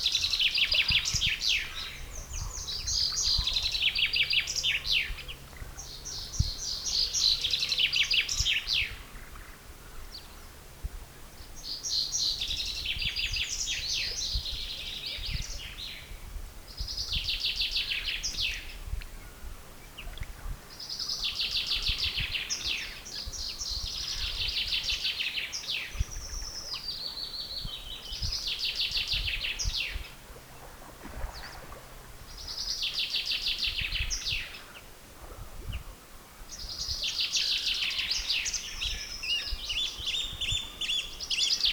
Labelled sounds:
Common Chaffinch (Fringilla coelebs)
- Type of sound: song